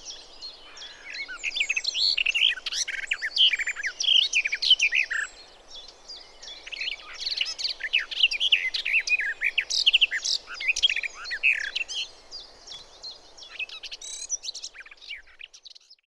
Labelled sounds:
Garden Warbler (Sylvia borin)
- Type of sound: song